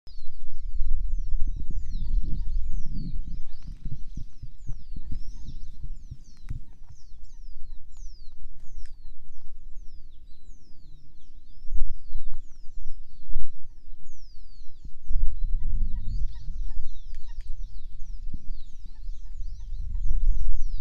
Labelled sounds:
Chinese Penduline Tit (Remiz consobrinus)
- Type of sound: call
- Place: Shanghai, Shanghai Shi, China
- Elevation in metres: 0
- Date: 2017-04-08 13:30